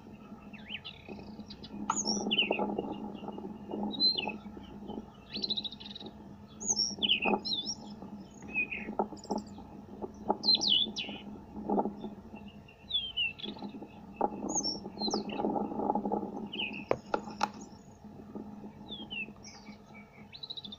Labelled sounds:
Rufous-tailed Scrub Robin (Cercotrichas galactotes)
- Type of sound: song